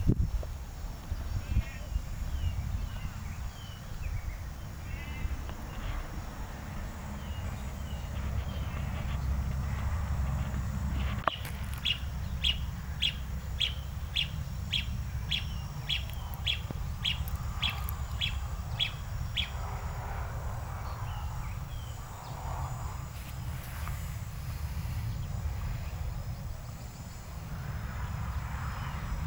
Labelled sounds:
Lesser Honeyguide (Indicator minor)
- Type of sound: call